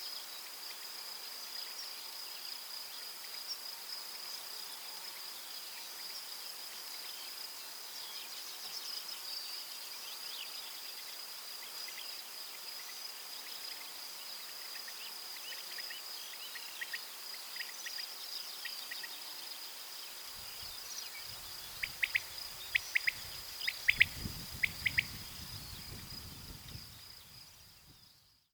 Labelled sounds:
Common Quail (Coturnix coturnix)
- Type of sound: call